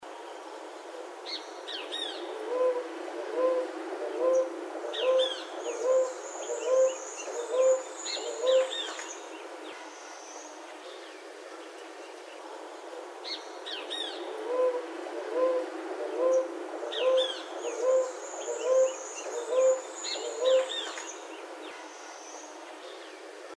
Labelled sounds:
Ruddy Ground Dove (Columbina talpacoti)
- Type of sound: song
- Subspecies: talpacoti
- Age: adult
- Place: Conjunto Residencial Altos de San Jorge, Florencia, Caquetá, Colombia
- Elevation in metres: 360
- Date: 2021-06-08 06:00